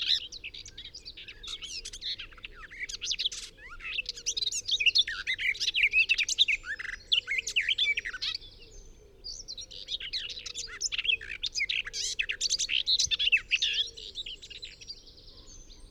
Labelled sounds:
Garden Warbler (Sylvia borin)
- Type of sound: song